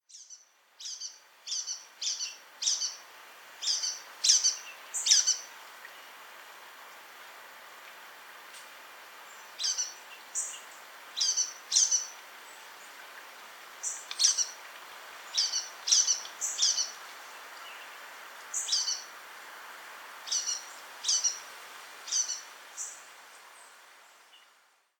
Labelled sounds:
Brown-headed Nuthatch (Sitta pusilla)
- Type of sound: call
- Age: adult
- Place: Skidaway Island, Chatham County, GA USA, United States
- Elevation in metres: 0
- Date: 2020-06-01 11:00
- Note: Garden bird at the feeder. Somewhat alarmed, probably by my presence